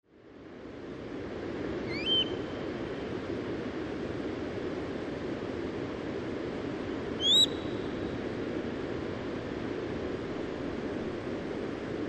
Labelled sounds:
Samoan Starling (Aplonis atrifusca)
- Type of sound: begging call, song
- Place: Upolu, Lalomanu, Western Samoa
- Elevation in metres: 1
- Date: 2012-07-16 08:58
- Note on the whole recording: Bird calling from top of dead tree. Equipment used: Telinga pro7 Stereo Dat Mic, Sound Devices 702